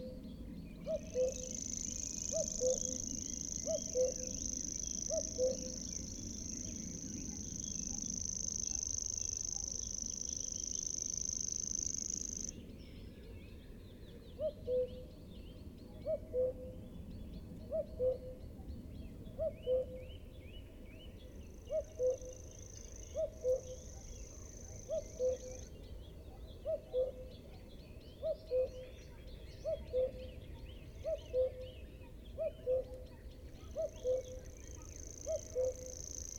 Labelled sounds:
Common Grasshopper Warbler (Locustella naevia)
- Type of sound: song